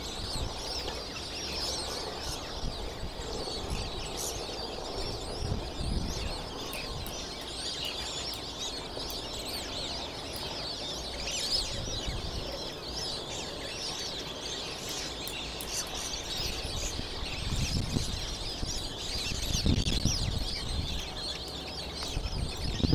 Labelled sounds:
Plumed Whistling Duck (Dendrocygna eytoni)
- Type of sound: call
- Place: Broome South Wastewater Treatment Plant (near Minyirr), Shire of Broome, Western Australia, Australia
- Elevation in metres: 20
- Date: 2022-04-21 15:30